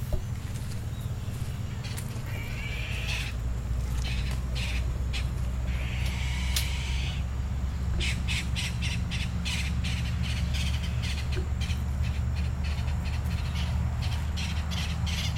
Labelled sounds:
Yellow-headed Caracara (Milvago chimachima)
- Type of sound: alarm call